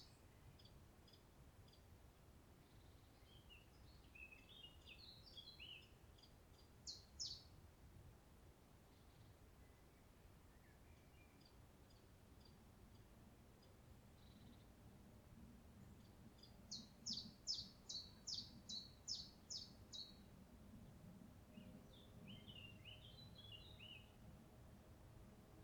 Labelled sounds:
Common Chiffchaff (Phylloscopus collybita)